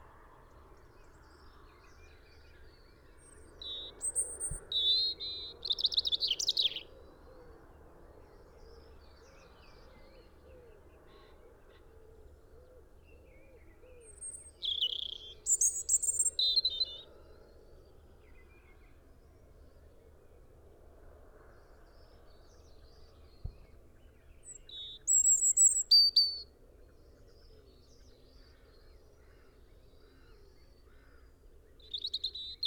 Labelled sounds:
European Robin (Erithacus rubecula)
- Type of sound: song